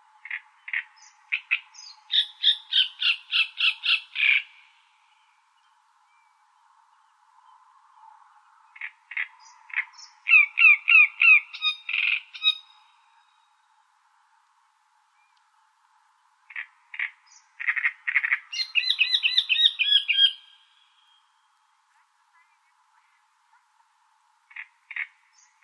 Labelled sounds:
Great Reed Warbler (Acrocephalus arundinaceus)
- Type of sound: song